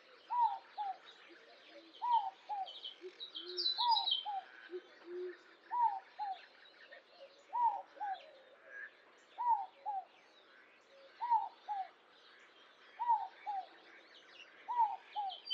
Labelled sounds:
Inca Dove (Columbina inca)
- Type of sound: song